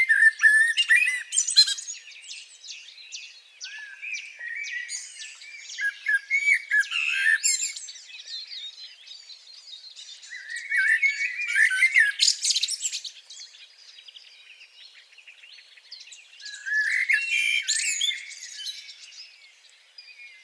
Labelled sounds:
Common Blackbird (Turdus merula)
- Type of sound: song